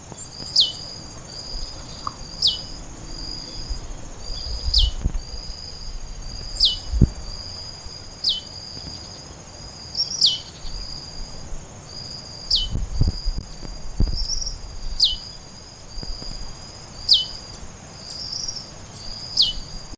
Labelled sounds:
Lined Seedeater (Sporophila lineola)
- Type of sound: call
- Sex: male
- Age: adult
- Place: Setor Samambaia, mata seca, perto da UFG-Agronomia, Goiânia-Goiás, Brazil
- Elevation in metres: 750
- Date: 2021-03-11 8:43